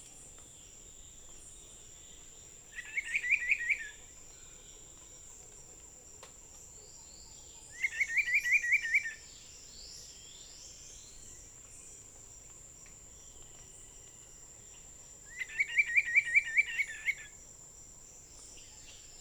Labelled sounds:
Bright-rumped Attila (Attila spadiceus)
- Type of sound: song
- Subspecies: uropygiatus
- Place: Itacaré, Bahia, Brazil
- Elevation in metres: 110
- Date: 2023-01-21 06:40